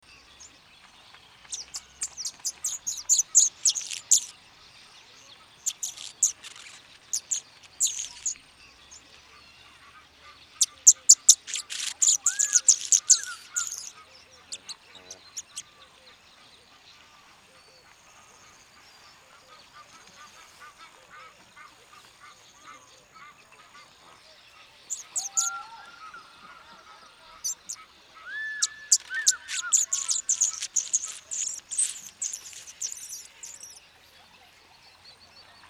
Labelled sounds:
Northern Red Bishop (Euplectes franciscanus)
- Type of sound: call
- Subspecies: franciscanus
- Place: Lake Ziway, Ethiopia
- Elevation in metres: 1600
- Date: 2015-01-10 11:00
- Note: calls? from one of the pair in XC277735, in response to playback